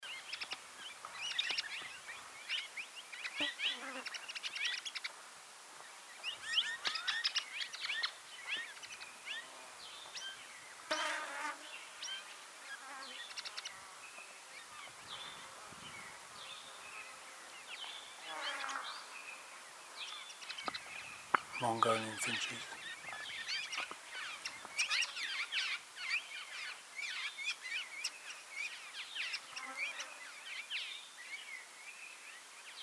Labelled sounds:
Mongolian Finch (Bucanetes mongolicus)
- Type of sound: call
- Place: Sevrei, Ömnögovi, Mongolia
- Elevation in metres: 1800
- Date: 2019-05-27 14:33